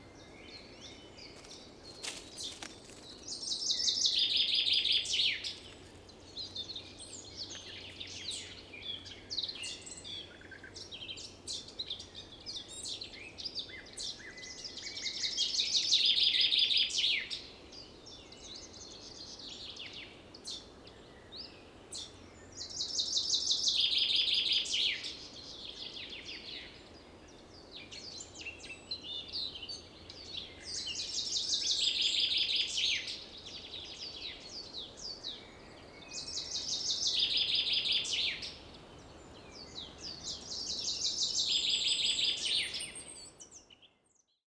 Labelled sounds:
Common Chaffinch (Fringilla coelebs)
- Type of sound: song